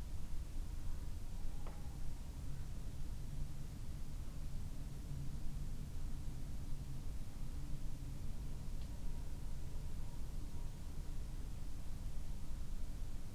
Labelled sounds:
Tawny Owl (Strix aluco)
- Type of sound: call